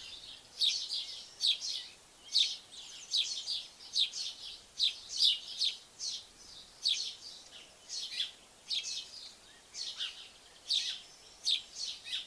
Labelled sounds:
House Sparrow (Passer domesticus)